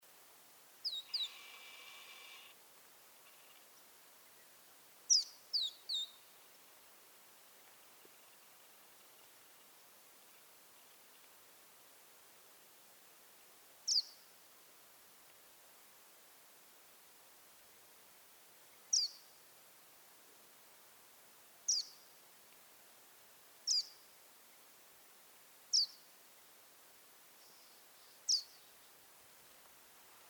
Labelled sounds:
Verdin (Auriparus flaviceps)
- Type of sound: call, song
- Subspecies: acaciarum
- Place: Arroyo Huatamote, near Percebu, Baja California, Mexico
- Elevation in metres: 100
- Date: 2008-05-07 18:30
- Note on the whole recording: two songs (two- and three-note), sweet chips, hard chips; subspecies based on proximity to San Felipe, but the farther south one goes, the closer to lamprocephalus